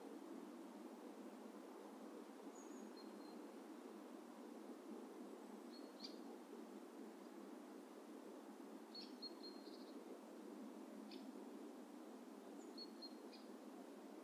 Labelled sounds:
Great Spotted Woodpecker (Dendrocopos major)
- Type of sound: alarm call